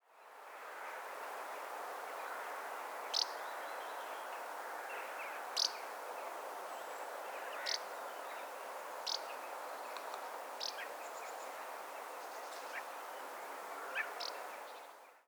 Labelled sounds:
Common House Martin (Delichon urbicum)
- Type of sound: call, flight call
- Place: Tartu, Tartu City, Tartu maakond, Estonia
- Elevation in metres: 70
- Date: 2023-08-10 06:00